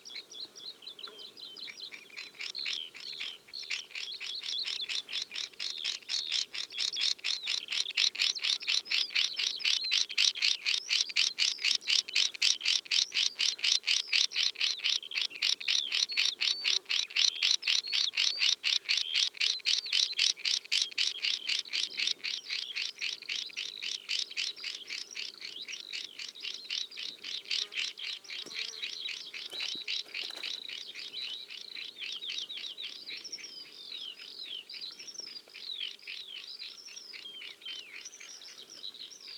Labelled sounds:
Swinhoe's Snipe (Gallinago megala)
- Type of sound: song, "krek" song
- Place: Kabansky District, Buryatiya Republits, Russian Federation
- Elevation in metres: 460
- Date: 2019-06-22 05:00